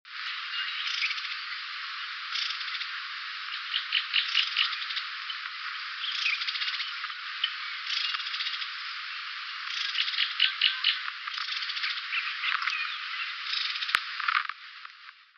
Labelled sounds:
White-browed Scrub Robin (Cercotrichas leucophrys)
- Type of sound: alarm call
- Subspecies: zambesiana
- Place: Gwassi Hills (eastern foothills), Nyanza, Kenya
- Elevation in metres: 1300
- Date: 2014-11-06 14:30